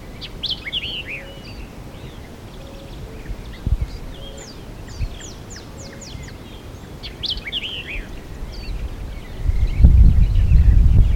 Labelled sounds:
White-eyed Vireo (Vireo griseus)
- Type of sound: song